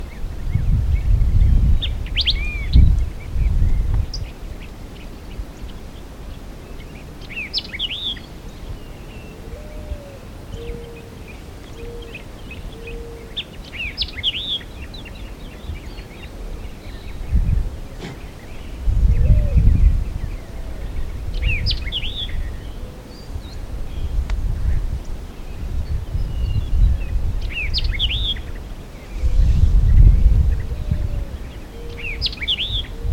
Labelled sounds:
White-eyed Vireo (Vireo griseus)
- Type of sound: song
- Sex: male
- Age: adult
- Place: Brownsville, Cameron County, Texas, United States
- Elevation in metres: 0
- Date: 1999-04-11 09:30
- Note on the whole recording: Recorded on student field trip